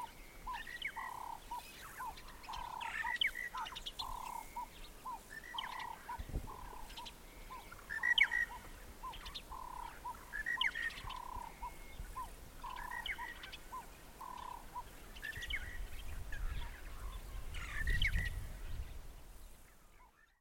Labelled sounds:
Monotonous Lark (Mirafra passerina)
- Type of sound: song